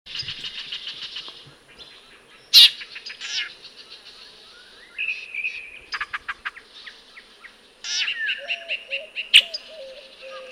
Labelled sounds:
Yellow-breasted Chat (Icteria virens)
- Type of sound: song
- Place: Arivaca, Pima County, Arizona, United States
- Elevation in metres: 1100
- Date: 2019-07-27 16:25